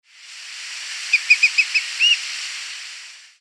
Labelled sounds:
Eurasian Whimbrel (Numenius phaeopus)
- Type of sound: call
- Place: Arica -Hotel Arica, I Region, Chile
- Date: 1999-11-01